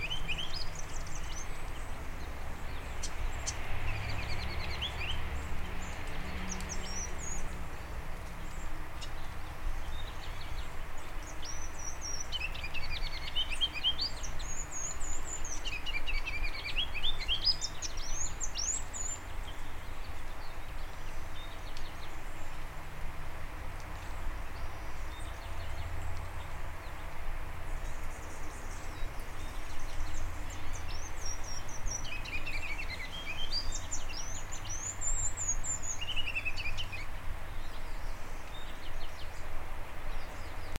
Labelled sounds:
Ruby-crowned Kinglet (Corthylio calendula)